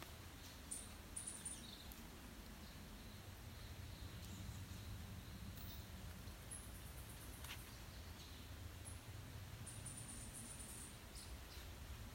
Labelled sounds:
Shining Honeycreeper (Cyanerpes lucidus)
- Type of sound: call
- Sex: male
- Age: adult
- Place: Parque Nacional San Lorenzo, Colón, Panamá, Panama
- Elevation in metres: 140
- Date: 2021-04-21 12:00
- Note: Calling while foraging at about 8m high above my head